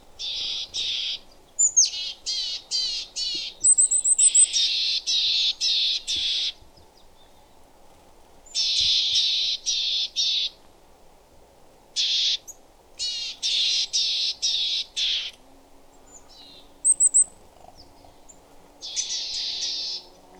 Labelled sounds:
Willow Tit (Poecile montanus)
- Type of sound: call
- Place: Kåddis, Umeå, Västerbottens län, Sweden
- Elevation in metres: 60
- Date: 2017-08-03 07:00